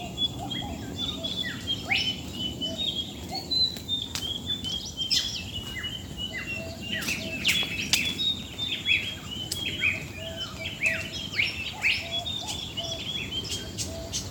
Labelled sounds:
Mangrove Gerygone (Gerygone levigaster)
- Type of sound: dawn song
- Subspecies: levigaster
- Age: adult
- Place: Nightcliff, Darwin Municipality, Northern Territory, Australia
- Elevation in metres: 10
- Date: 2022-03-15 06:33